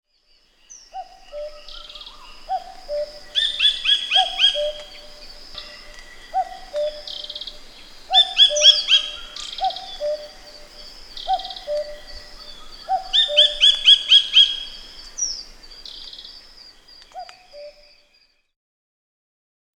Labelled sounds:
Bay Woodpecker (Blythipicus pyrrhotis)
- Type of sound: call
- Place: Mang Den, Vietnam
- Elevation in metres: 1250